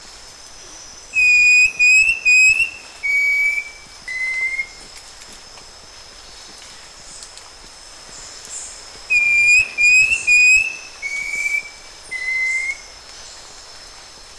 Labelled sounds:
Flutist Wren (Microcerculus ustulatus)
- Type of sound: song
- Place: Lower escalera, Bolivar, Venezuela
- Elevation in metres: 200
- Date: 1994-07-03 07:00
- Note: ID certainty 100%. (Archiv. tape 11 side A track 29 seq. D)